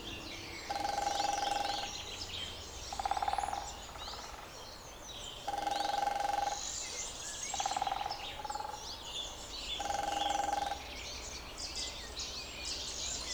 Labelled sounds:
Lesser Spotted Woodpecker (Dryobates minor)
- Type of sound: drumming